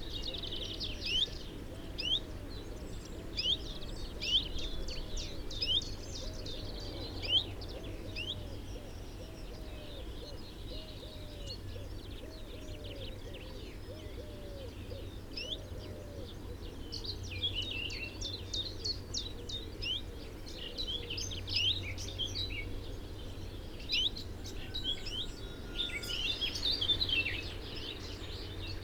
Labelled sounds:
Common Chiffchaff (Phylloscopus collybita)